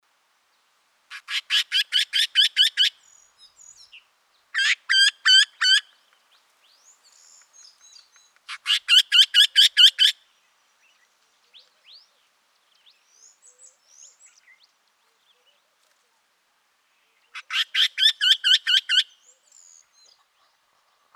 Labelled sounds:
Red-throated Wryneck (Jynx ruficollis)
- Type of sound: song
- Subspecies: ruficollis
- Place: Lesedi Local Municipality (near Diepkloof), Sedibeng, Gauteng, South Africa
- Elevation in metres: 1700
- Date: 2006-12-09 06:30